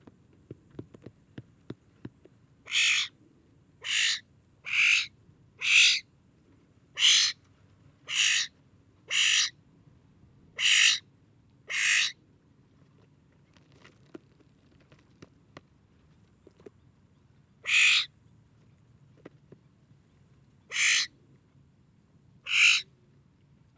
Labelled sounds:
Florida Scrub Jay (Aphelocoma coerulescens)
- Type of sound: call